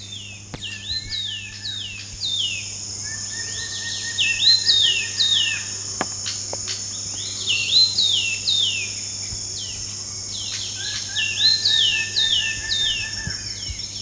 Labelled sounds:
White-winged Shrike-Tanager (Lanio versicolor)
- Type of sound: song
- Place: Cocha Cashu Biological Station, Manu National Park, Peru
- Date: 2001-09-23
- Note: songs before pbk. Habitat: Evergreen lowland forest, Flood plain forest. Ref: CC9A528